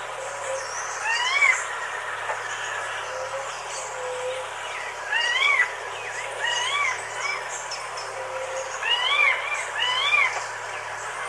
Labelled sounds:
Spectacled Thrush (Turdus nudigenis)